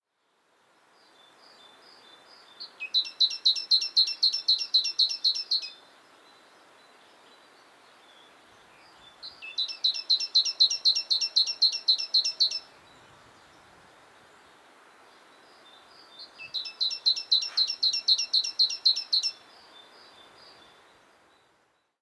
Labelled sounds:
Great Tit (Parus major)
- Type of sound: song
- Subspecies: major
- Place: Marseille, Bouches-du-Rhône, Provence-Alpes-Côte d'Azur, France
- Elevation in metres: 110
- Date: 2015-04-19 06:30